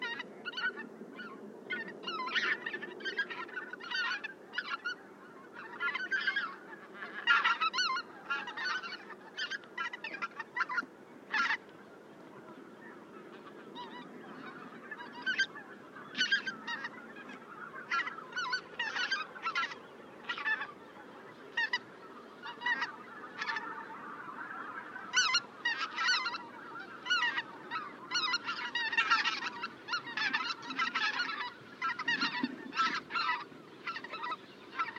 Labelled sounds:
Greater White-fronted Goose (Anser albifrons)
- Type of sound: flight call
- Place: North Slob, Wexford, County Wexford, Ireland
- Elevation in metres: 0
- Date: 2021-11-15 16:30